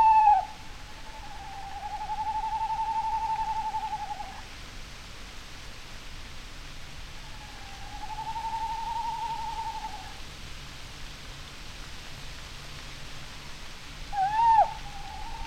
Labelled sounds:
Tawny Owl (Strix aluco)
- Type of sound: call